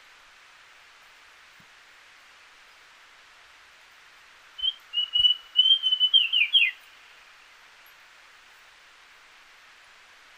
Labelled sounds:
Mountain Blackeye (Zosterops emiliae)
- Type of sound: song